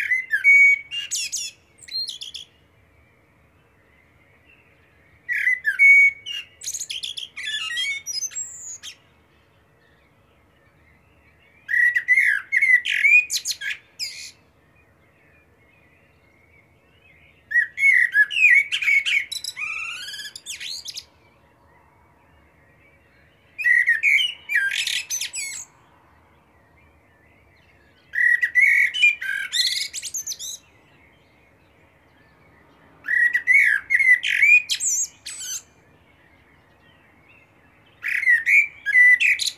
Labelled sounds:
Common Blackbird (Turdus merula)
- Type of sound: song